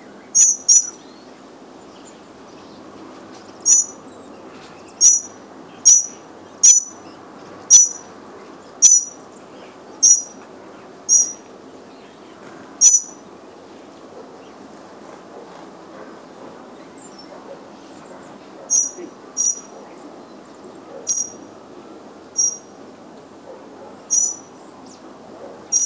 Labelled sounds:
Dunnock (Prunella modularis)
- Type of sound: call